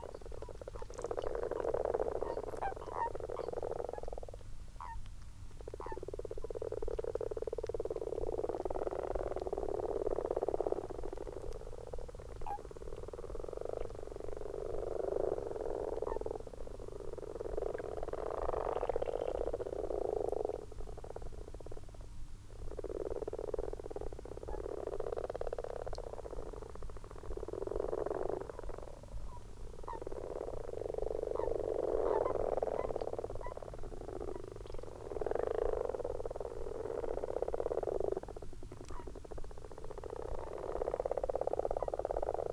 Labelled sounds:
Common Frog (Rana temporaria)
- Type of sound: advertisement call